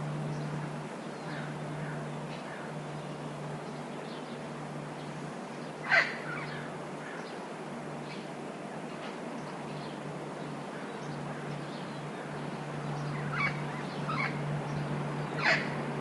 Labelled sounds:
Red-crowned Amazon (Amazona viridigenalis)
- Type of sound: call